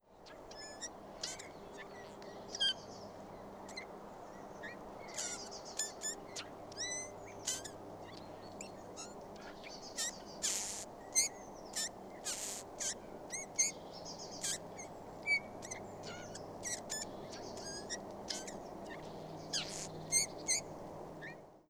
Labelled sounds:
Eurasian Bullfinch (Pyrrhula pyrrhula)
- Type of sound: song
- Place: Baggböle, Umeå, Västerbottens län, Sweden
- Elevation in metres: 10
- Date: 2019-02-14 10:00